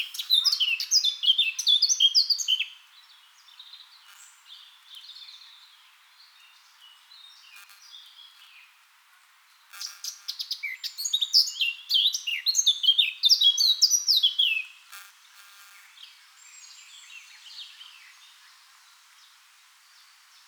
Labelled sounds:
Eurasian Blackcap (Sylvia atricapilla)
- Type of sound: song